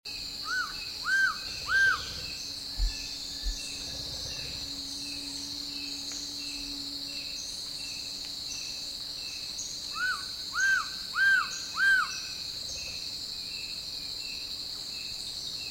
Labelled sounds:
Guianan Trogon (Trogon violaceus)